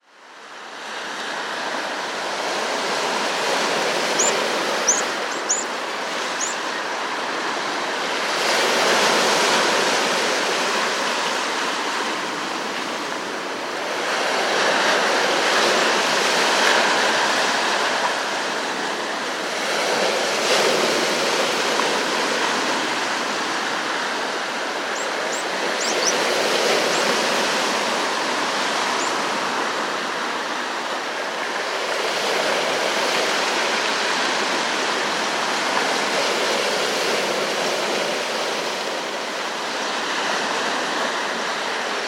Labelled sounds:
European Rock Pipit (Anthus petrosus)
- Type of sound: call
- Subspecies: petrosus
- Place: Dublin, County Dublin, Ireland
- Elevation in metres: 0
- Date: 2022-01-04 10:30
- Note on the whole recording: Birds feeding on stormy beach